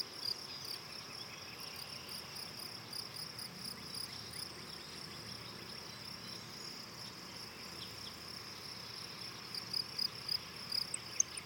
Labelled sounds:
Grasshopper Sparrow (Ammodramus savannarum)